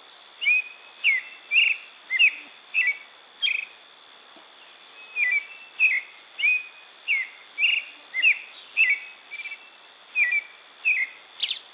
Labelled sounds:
Creamy-bellied Thrush (Turdus amaurochalinus)
- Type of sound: song